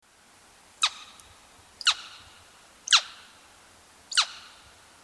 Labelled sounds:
Boreal Owl (Aegolius funereus)
- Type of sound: call
- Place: Mynämäki, Turku, Southwest Finland, Finland
- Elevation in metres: 40
- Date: 2008-10-19